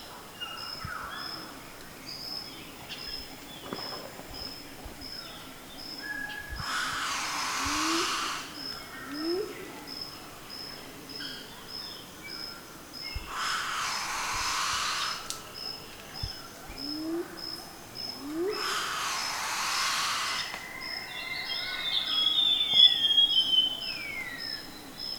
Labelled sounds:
Ochre-breasted Catbird (Ailuroedus stonii)
- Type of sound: call